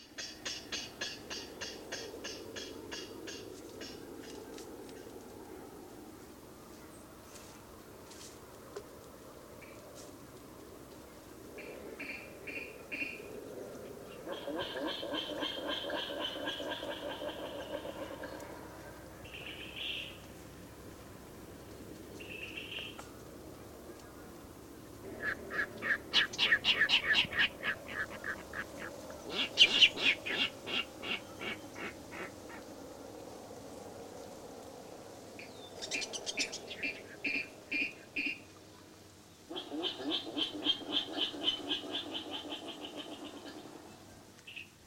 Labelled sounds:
Virginia Rail (Rallus limicola)
- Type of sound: call
- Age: adult
- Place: Greater Vancouver A (near Delta), Metro Vancouver, British Columbia, Canada
- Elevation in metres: 0
- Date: 1990-10-08 09:30